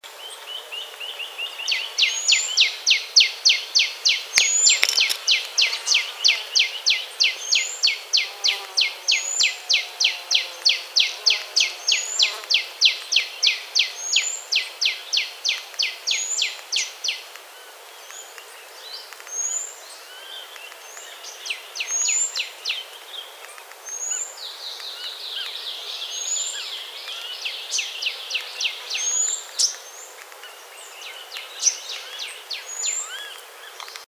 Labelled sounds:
Common Tailorbird (Orthotomus sutorius)
- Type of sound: song
- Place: Tmat Boey, Preah Vihear Province, Cambodia
- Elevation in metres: 85
- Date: 2009-01-28